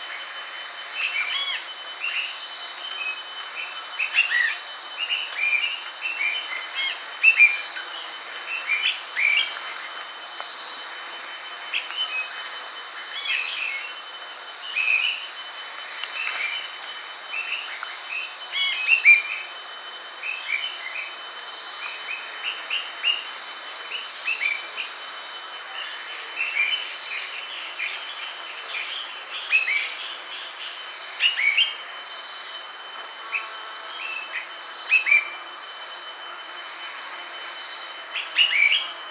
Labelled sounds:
Ashy Bulbul (Hemixos flavala)
- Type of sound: song